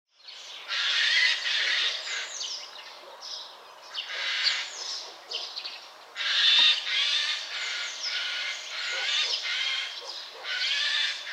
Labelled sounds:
Eurasian Jay (Garrulus glandarius)
- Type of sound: call
- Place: Arcos, Estremoz, Évora, Portugal
- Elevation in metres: 420
- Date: 2018-05-05 07:45